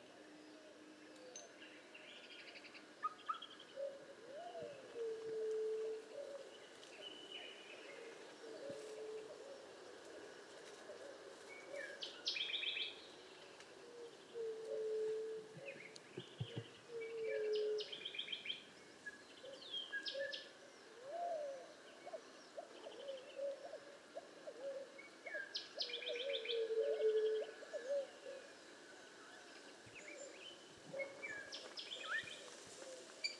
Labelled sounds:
Red-billed Pigeon (Patagioenas flavirostris)
- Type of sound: song